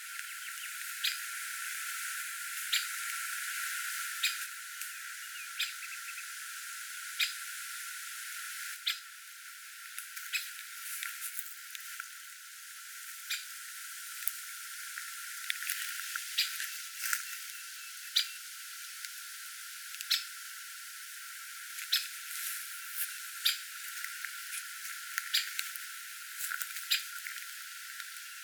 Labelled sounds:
White-winged Woodpecker (Dendrocopos leucopterus)
- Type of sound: call